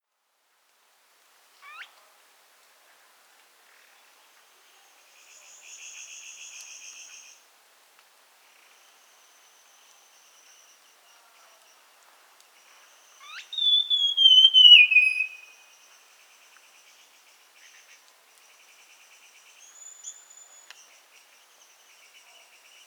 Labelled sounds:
Grey Sibia (Heterophasia gracilis)
- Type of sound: call, song
- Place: Mount Victoria, Myanmar
- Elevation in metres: 2450
- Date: 2019-11-21 17:51
- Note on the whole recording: Continuation of XC507761. A group of birds calling softly and voicing a final song before settling in for the night directly overhead